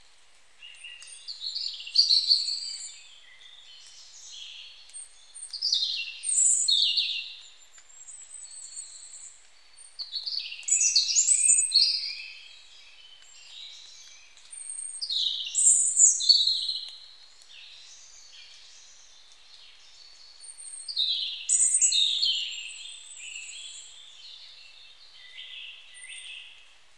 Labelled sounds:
European Robin (Erithacus rubecula)
- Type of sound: song